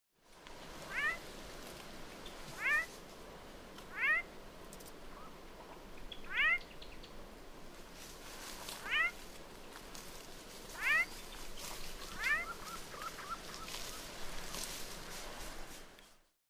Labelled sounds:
Rufous Vanga (Schetba rufa)
- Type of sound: call
- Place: Ankarafantsika NP, Mahajanga, Madagascar
- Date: 2012-10-10 09:00